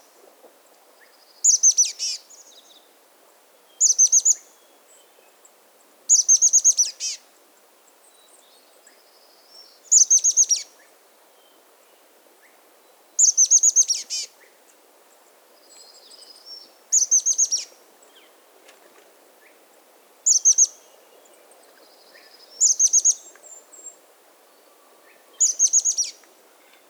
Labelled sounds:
Chestnut-backed Chickadee (Poecile rufescens)
- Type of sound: call